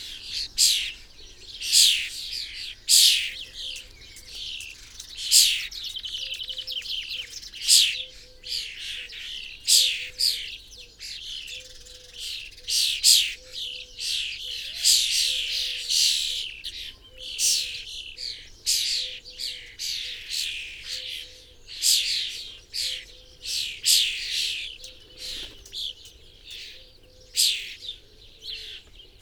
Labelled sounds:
Common Starling (Sturnus vulgaris)
- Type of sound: call
- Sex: female, male
- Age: juvenile
- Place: Ryedale District (near Helperthorpe), North Yorkshire, England, United Kingdom
- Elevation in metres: 80
- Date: 2018-06-03 05:45